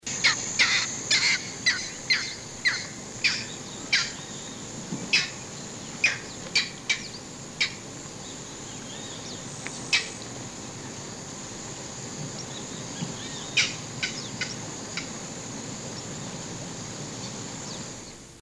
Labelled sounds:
Striated Heron (Butorides striata)
- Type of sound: call
- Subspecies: striata
- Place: Huánuco: oilbird cave, Tingo Maria NP, Peru
- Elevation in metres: 600
- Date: 1983-08-13
- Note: Immature bird